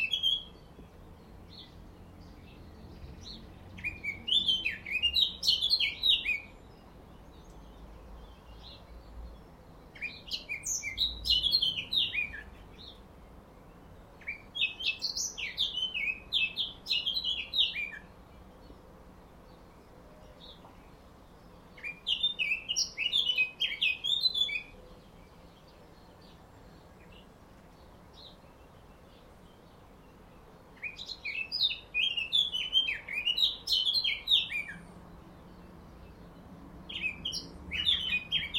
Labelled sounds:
Eurasian Blackcap (Sylvia atricapilla)
- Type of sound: song